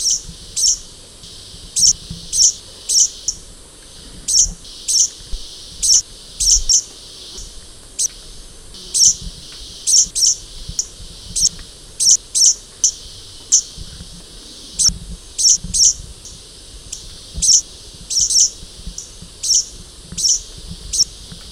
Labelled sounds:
Long-billed Hermit (Phaethornis longirostris)
- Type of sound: song